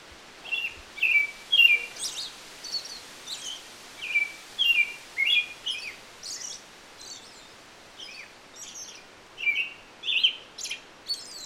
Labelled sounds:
American Robin (Turdus migratorius)
- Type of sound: song